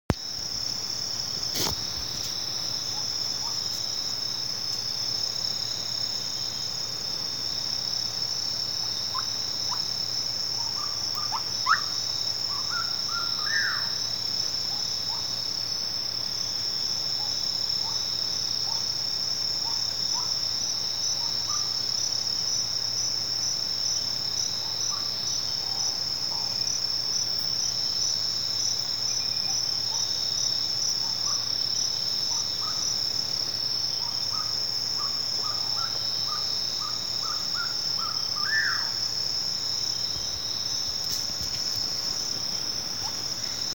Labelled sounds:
Pauraque (Nyctidromus albicollis)
- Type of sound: call
- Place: Río Santiago Nature Resort, Masica, Atlántida, Honduras
- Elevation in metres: 160
- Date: 2017-01-05 04:00